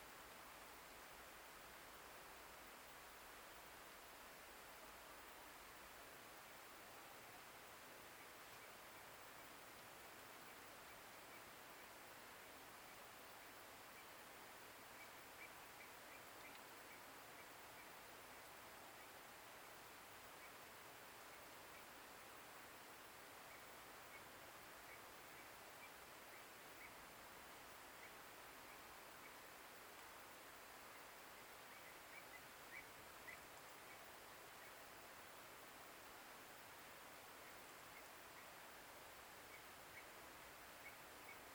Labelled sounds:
Pied Avocet (Recurvirostra avosetta)
- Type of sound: nocturnal flight call